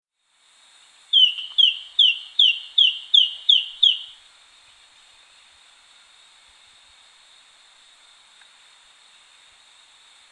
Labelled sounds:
Bare-crowned Antbird (Gymnocichla nudiceps)
- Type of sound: song
- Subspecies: sanctamartae
- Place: RNA El Paujil, Santander, Colombia
- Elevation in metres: 310
- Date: 2011-02-03 09:30